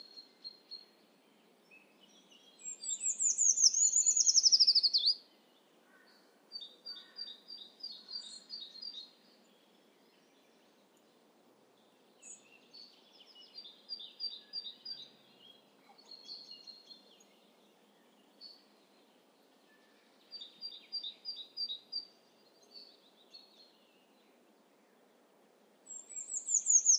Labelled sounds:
Eurasian Treecreeper (Certhia familiaris)
- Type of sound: song
- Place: Dahme-Spreewald (near Heidesee), Brandenburg, Germany
- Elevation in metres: 40
- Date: 2020-05-07 05:39